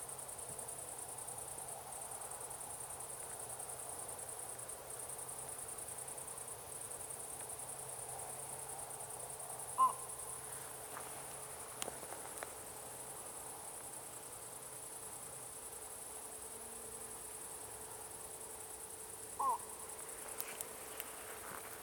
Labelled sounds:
Eurasian Bittern (Botaurus stellaris)
- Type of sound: flight call